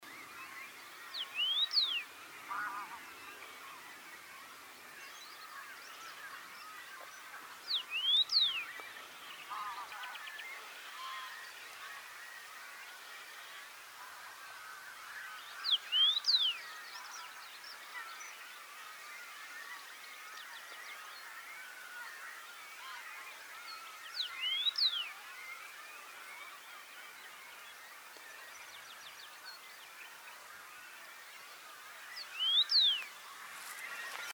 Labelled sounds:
Common Rosefinch (Carpodacus erythrinus)
- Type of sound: song
- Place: Castricum, Castricum, Noord-Holland, Netherlands
- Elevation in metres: 10
- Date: 2019-06-15 15:32